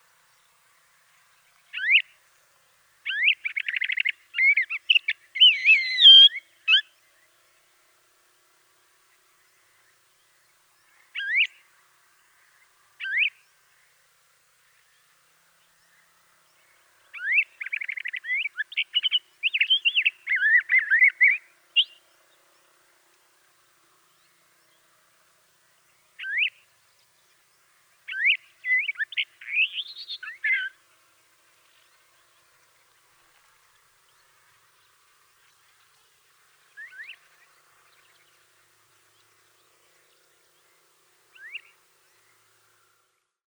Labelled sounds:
LeConte's Thrasher (Toxostoma lecontei)